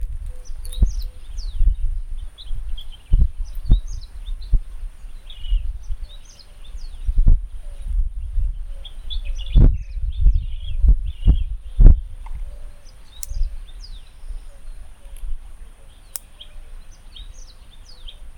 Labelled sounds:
Yellow-fronted Canary (Crithagra mozambica)
- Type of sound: masl approx song
- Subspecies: caniceps
- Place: Botanical Gardens Freetown, Sierra Leone
- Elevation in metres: 150
- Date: 2022-12-03 14:30